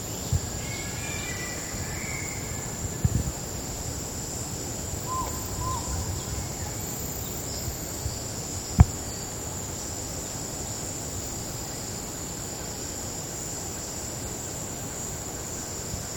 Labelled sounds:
Biak Scrubfowl (Megapodius geelvinkianus)
- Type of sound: song